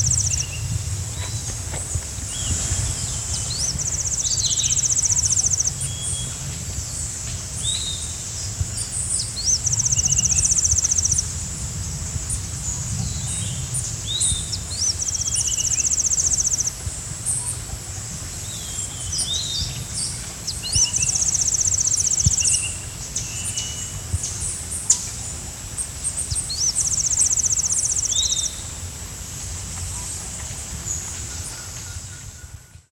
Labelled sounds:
Grey-mantled Wren (Odontorchilus branickii)
- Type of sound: song